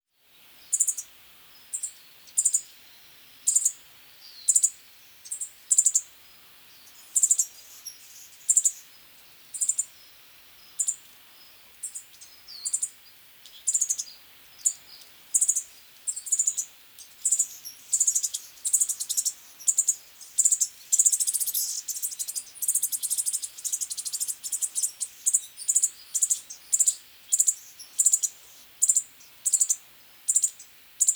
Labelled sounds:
Orange-crowned Warbler (Leiothlypis celata)
- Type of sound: begging call
- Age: juvenile
- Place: Encinitas View Point Park (near Encinitas), San Diego County, California, United States
- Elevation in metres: 50
- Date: 2023-06-20 06:59